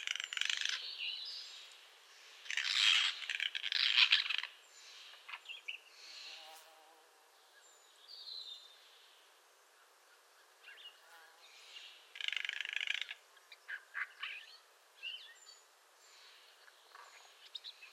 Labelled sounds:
Steller's Jay (Cyanocitta stelleri)
- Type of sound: call